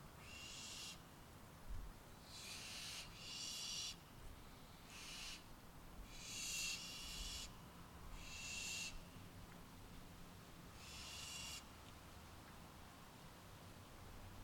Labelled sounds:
Western Barn Owl (Tyto alba)